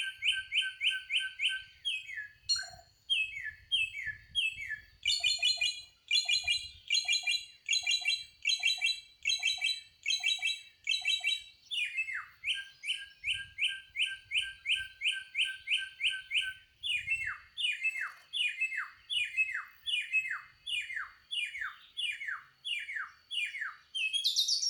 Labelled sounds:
Bare-throated Whistler (Pachycephala nudigula)
- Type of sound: song